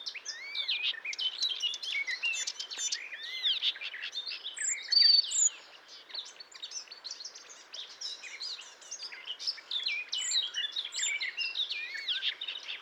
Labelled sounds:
Blyth's Reed Warbler (Acrocephalus dumetorum)
- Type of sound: song